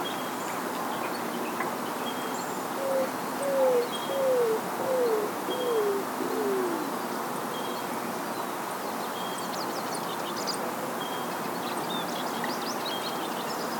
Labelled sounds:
Greater Roadrunner (Geococcyx californianus)
- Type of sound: call
- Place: Frank G. Bonelli Park, San Dimas, Los Angeles County, California, United States
- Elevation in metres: 300
- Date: 2020-02-16 10:05
- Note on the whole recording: Recorded at a range of about 15 meters while the bird was peched in a tree. Relatively noisy location due to a nearby expressway, small airport, cars, runners, cyclists, and a lake with boats. Equipment: Sony PCM-M10 and a Sennheiser ME67. Loud ground squirrels are also audible